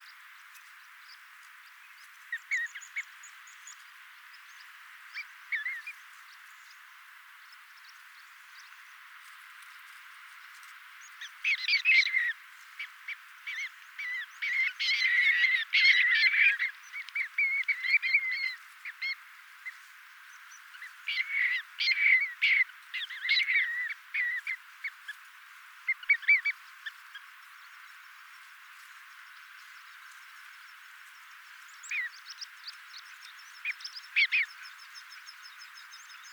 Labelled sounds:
European Golden Plover (Pluvialis apricaria)
- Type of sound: call
- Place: Grosseto, Provincia di Grosseto, Toscana, Italy
- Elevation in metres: 0
- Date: 2014-12-01 16:00